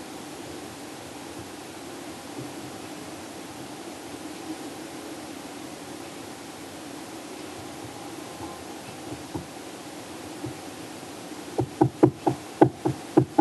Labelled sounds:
Black Woodpecker (Dryocopus martius)
- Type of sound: drumming